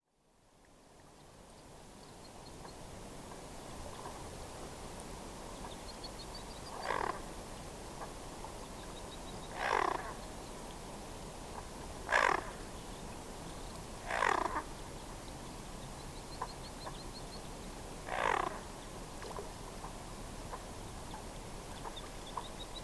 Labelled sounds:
Tufted Duck (Aythya fuligula)
- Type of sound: call
- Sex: female
- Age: adult
- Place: Robertsfors Ö, Robertsfors Municipality, Västerbottens län, Sweden
- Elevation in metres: 0
- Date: 2021-07-23 22:00
- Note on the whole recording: Female with nearby young, passive recording with Audiomoth 1.2 and Clippy Mic